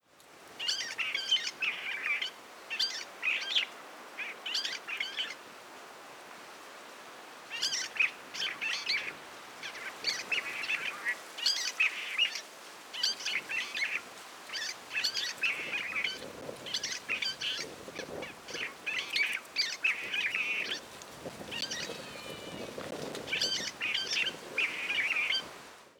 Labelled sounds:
Reunion Bulbul (Hypsipetes borbonicus)
- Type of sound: call
- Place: Bébour, Saint-Benoît, France
- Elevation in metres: 1300
- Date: 2017-10-09 13:20
- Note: Same birds as XC473266. High-pass filtered (1000Hz, 6dB)